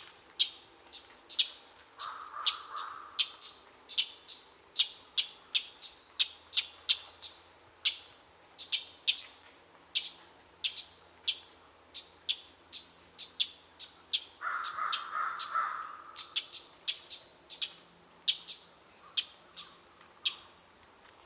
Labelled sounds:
Common Yellowthroat (Geothlypis trichas)
- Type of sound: call